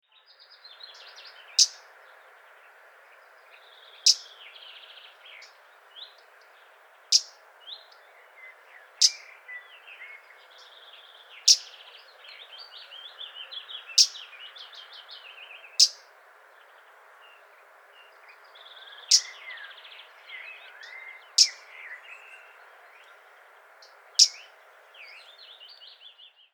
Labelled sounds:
Common Redstart (Phoenicurus phoenicurus)
- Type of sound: call
- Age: juvenile
- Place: Mława, mławski, mazowieckie, Poland
- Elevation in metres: 130
- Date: 2015-06-06 19:00